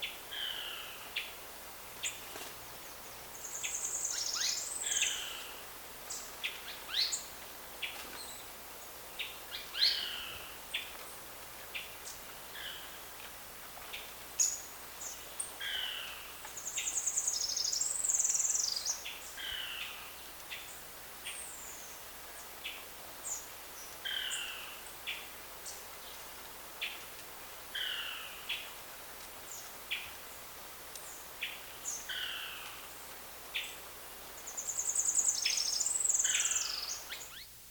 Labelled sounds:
Collared Trogon (Trogon collaris)
- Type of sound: call
- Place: Parque Regional Barbas-Bremen, Filandia, Quindio. Sector Bremen-La Popa, Colombia
- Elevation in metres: 1850
- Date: 2007-12-02 09:50
- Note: Ref: OHM11B 2422